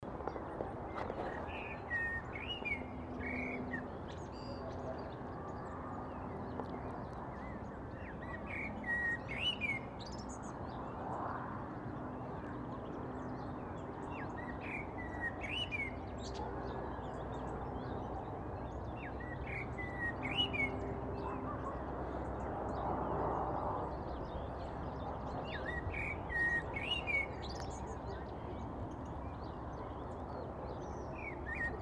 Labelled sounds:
Common Blackbird (Turdus merula)
- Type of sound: song
- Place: Rozvadiv, Mykolaivs'kyi district, L'vivs'ka oblast, Ukraine
- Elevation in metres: 240
- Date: 2019-04-21 18:30